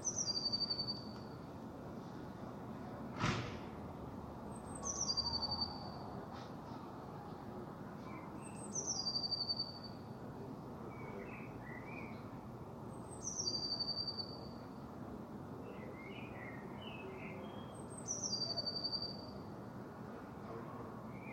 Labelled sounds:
Eurasian Blue Tit (Cyanistes caeruleus)